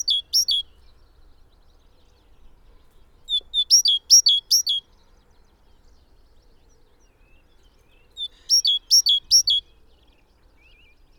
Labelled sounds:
Great Tit (Parus major)
- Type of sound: call
- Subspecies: newtoni
- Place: Ryedale District (near Helperthorpe), North Yorkshire, England, United Kingdom
- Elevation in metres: 80
- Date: 2018-05-11 05:50